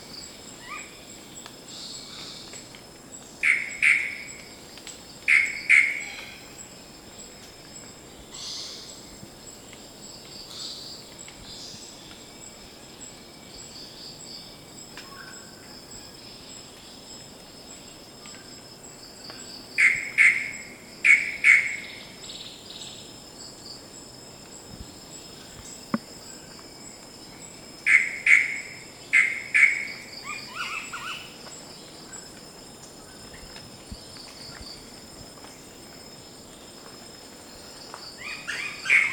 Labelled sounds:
Greater Racket-tailed Drongo (Dicrurus paradiseus)
- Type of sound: call
- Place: Central Catchment Nature Reserve, Singapore
- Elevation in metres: 30
- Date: 2020-07-06 07:24
- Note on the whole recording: Was actually more interested in the pair of Banded Woodpeckers calling but the drongo couldn't keep quiet. Recorded around the same area as the other recording by me from the same day, about 2 hours apart. Possibly the same individual